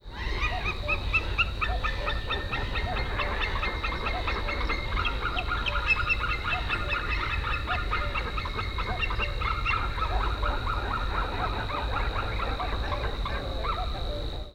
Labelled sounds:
White-tailed Eagle (Haliaeetus albicilla)
- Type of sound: call
- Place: Landkreis Vorpommern-Greifswald (near Bugewitz), Mecklenburg-Vorpommern, Germany
- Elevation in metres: 0
- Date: 2020-07-14 07:30